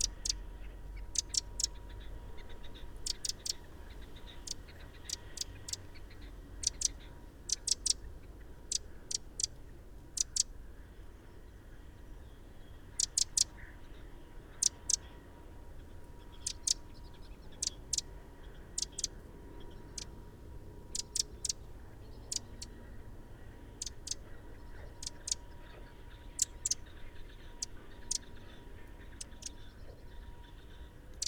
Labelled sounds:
Eurasian Wren (Troglodytes troglodytes)